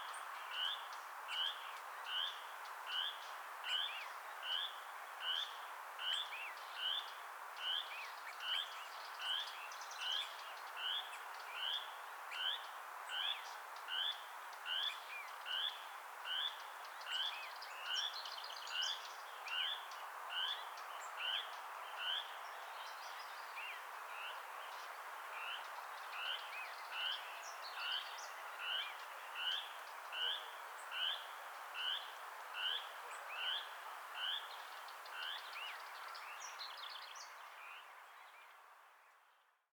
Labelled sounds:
Dusky Tapaculo (Scytalopus fuscus)
- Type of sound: song